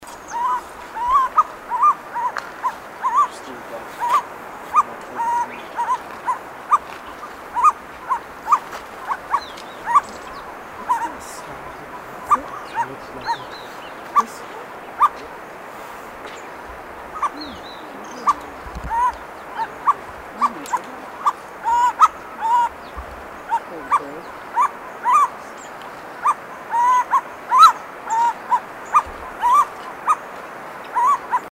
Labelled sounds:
Striated Laughingthrush (Grammatoptila striata)
- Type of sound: alarm call, call
- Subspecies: sikkimensis
- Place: Chendebji, Trongsa, Bhutan
- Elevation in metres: 2400
- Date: 2012-11-08 15:00
- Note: Not sure, could be a possible alarm but the bird was just sitting out in the open next to the road in thick foliage on a slope